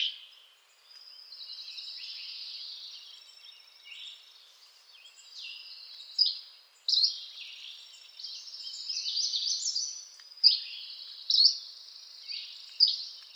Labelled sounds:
American Dusky Flycatcher (Empidonax oberholseri)
- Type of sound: dawn song